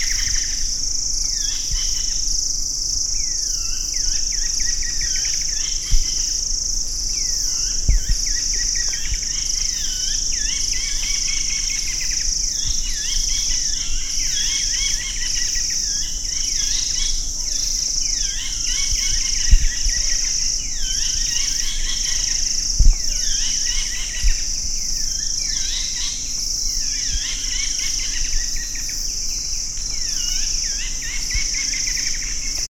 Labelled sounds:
Common Paradise Kingfisher (Tanysiptera galatea)